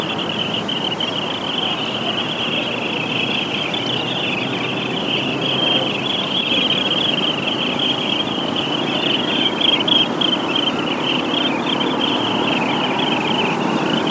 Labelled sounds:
Lesser Sand Plover (Charadrius mongolus)
- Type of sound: call
- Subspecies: atrifrons
- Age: adult
- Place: พื้นที่อนุรักษ์บ้านปากทะเล (near Tambon Pak Tale), Amphoe Ban Laem, Chang Wat Phetchaburi, Thailand
- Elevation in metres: 0
- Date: 2024-02-25 06:30